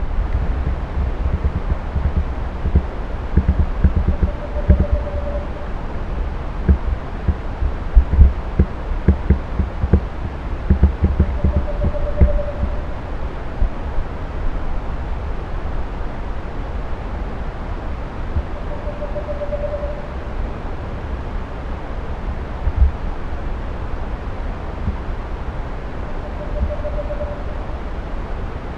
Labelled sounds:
Western Screech Owl (Megascops kennicottii)
- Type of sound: song
- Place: Little Belt Mountains, Dry Wolf Creek area, Judith Basin County, Montana, United States
- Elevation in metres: 1700
- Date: 2016-03-18 17:53